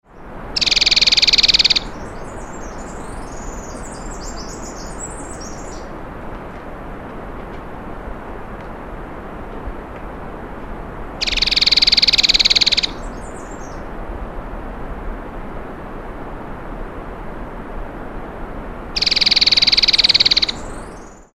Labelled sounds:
Trilling Tapaculo (Scytalopus parvirostris)
- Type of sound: call
- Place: Layamani area, Japumayo Valley, Cusco, Peru
- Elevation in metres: 3000
- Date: 2009-06-13 6:20
- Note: After playback of apparently identical call